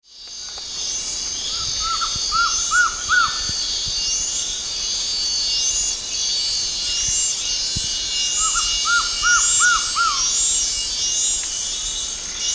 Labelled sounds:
Collared Trogon (Trogon collaris)
- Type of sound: song
- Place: Amazon Manu Lodge, Madre de Dios, Peru
- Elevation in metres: 260
- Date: 2011-09-28 14:11
- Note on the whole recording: Male perched about 7 m. up in terra firme. Female nearby. After playback of previous cut